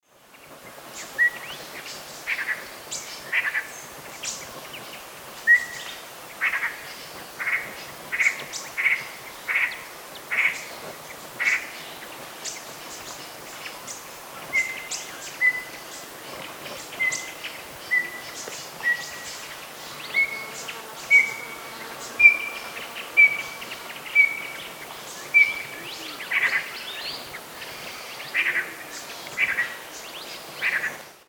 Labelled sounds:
Giant Nuthatch (Sitta magna)
- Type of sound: call, song
- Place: Doi Chiang Dao, Den Ya Kat substation, Thailand
- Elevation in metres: 1500
- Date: 2014-12-21 07:30